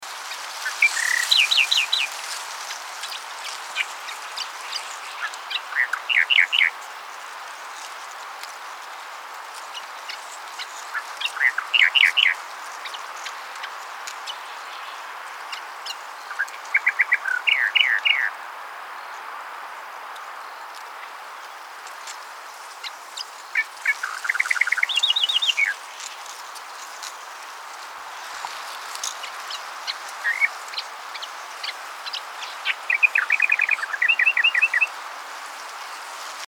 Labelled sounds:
Lesser Swamp Warbler (Acrocephalus gracilirostris)
- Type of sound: song
- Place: Malawi - Luwawa Forest Lodge area, Mzimba, Northern Region, Malawi
- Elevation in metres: 1600
- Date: 2015-11-29 06:54